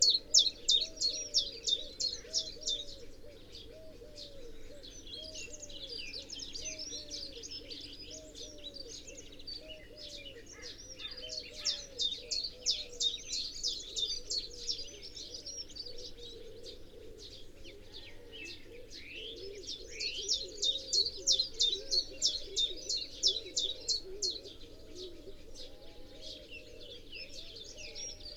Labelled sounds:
Common Chiffchaff (Phylloscopus collybita)
- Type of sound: song
- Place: Ryedale District (near Helperthorpe), North Yorkshire, England, United Kingdom
- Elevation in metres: 80
- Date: 2017-06-25 06:43